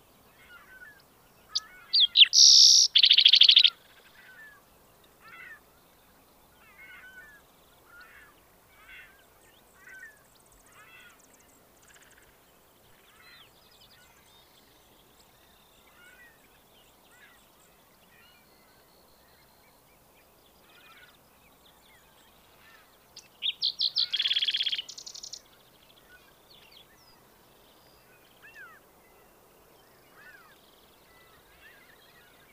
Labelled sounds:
Green-tailed Towhee (Pipilo chlorurus)
- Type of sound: song